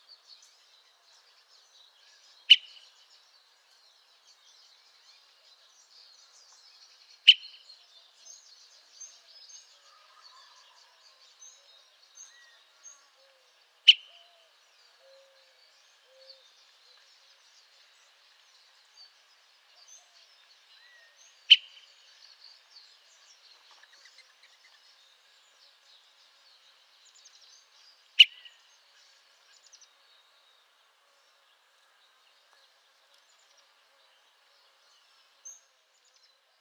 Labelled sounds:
Curve-billed Thrasher (Toxostoma curvirostre)
- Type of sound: begging call